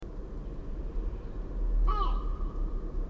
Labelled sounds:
Eurasian Bittern (Botaurus stellaris)
- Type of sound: nocturnal flight call
- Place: Berlin, Berlin, Germany
- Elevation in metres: 40
- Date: 2021-03-30 01:26